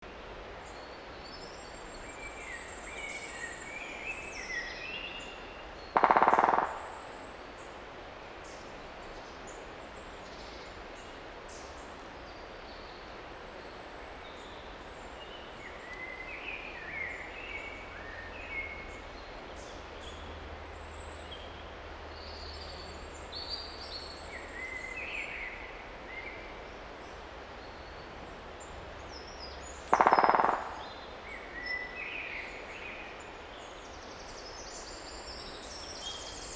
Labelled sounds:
Great Spotted Woodpecker (Dendrocopos major)
- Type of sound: drumming
- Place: Tierra de Sepúlveda (near Sepúlveda), Segovia, Castile and León, Spain
- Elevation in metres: 950
- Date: 2012-04-04 19:30